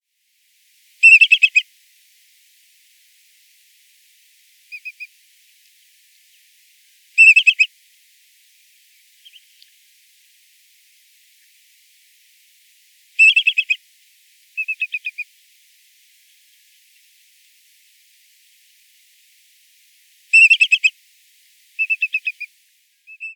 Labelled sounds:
Eurasian Whimbrel (Numenius phaeopus)
- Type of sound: call
- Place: Helmsand, Elpersbuettel, Dithmarschen, Germany
- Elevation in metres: 0
- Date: 2011-08-04